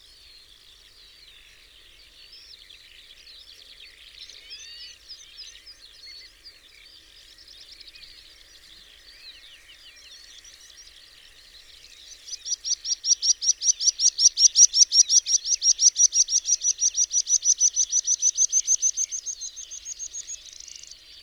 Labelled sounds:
Meadow Pipit (Anthus pratensis)
- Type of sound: song